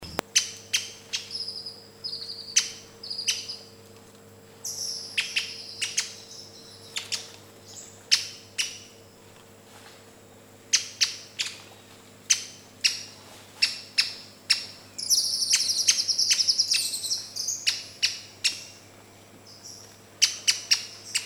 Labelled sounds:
Straight-billed Woodcreeper (Dendroplex picus)
- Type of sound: call
- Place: Ilha Marchantaria, south of Manaus, Brazil
- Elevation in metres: 10
- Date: 2001-06-30 13:42
- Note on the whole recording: Upstream end of island - flooded forest - natural sounds of interaction between three birds around a hole in a cecropia